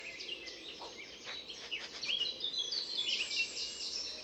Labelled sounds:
Common Cuckoo (Cuculus canorus)
- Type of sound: call
- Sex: male
- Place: Dampierre-en-Yvelines, Yvelines, Île-de-France, France
- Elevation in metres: 100
- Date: 2020-05-14 05:30